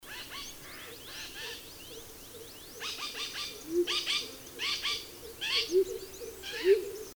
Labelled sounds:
Blue-winged Parakeet (Psittacula columboides)
- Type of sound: call
- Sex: male
- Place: Bhagwan Mahaveer Sanctuary And Mollem National Park (near Mollem), South Goa, Goa, India
- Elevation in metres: 130
- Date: 2014-05-09 08:00